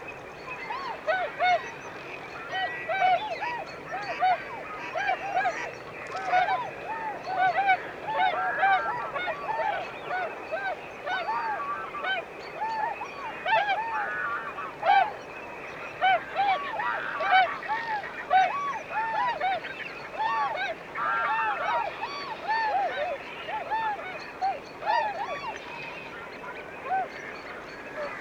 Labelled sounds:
Tundra Swan (Cygnus columbianus)
- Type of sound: flight call